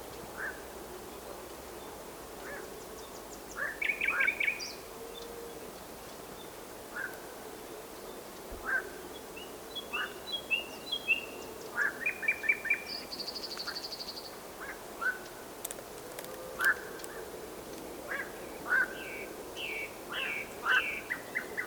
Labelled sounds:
Common Nightingale (Luscinia megarhynchos)
- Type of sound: song